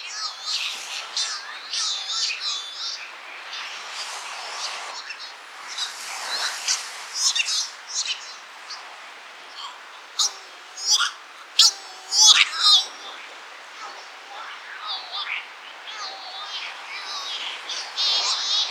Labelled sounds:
Scopoli's Shearwater (Calonectris diomedea)